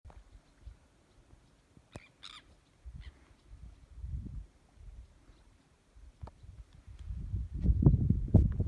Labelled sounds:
Sandwich Tern (Thalasseus sandvicensis)
- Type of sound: flight call
- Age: adult
- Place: Älvkarleby Municipality, Uppsala län, Sweden
- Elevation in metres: 0
- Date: 2020-07-28 09:17